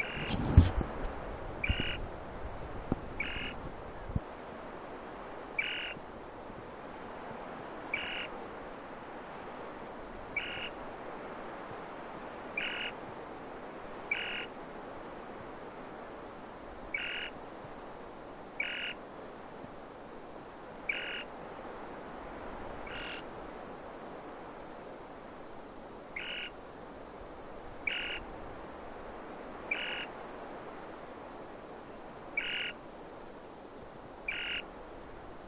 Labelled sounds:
Loggerhead Shrike (Lanius ludovicianus)
- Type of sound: call